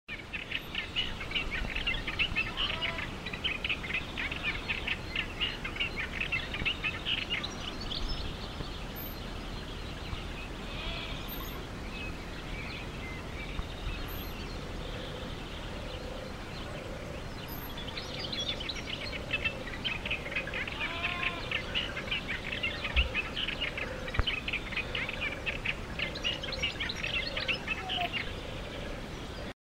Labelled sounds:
Olive-tree Warbler (Hippolais olivetorum)
- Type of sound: song
- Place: Lesvos, North Aegean, Egeo, Greece
- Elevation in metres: 50
- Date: 2010-05-06 08:30
- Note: Digital camera recording (Canon DIGITAL IXUS 95 IS), filtered